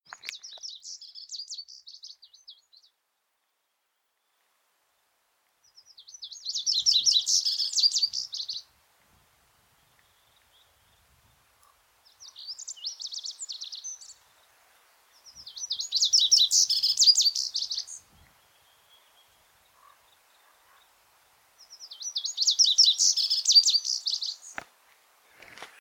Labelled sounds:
Lazuli Bunting (Passerina amoena)
- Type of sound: song
- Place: Haynes Lease, Okanagan Valley, British Columbia, Canada
- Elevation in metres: 360
- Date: 2017-05-27 17:00